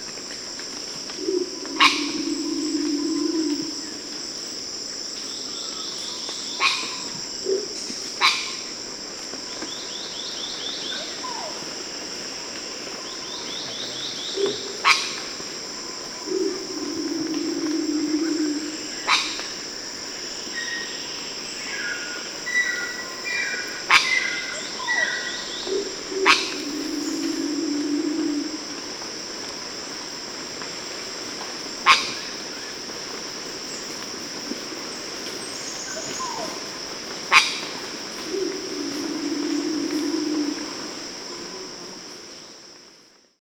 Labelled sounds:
Halmahera Paradise-crow (Lycocorax pyrrhopterus)
- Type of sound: call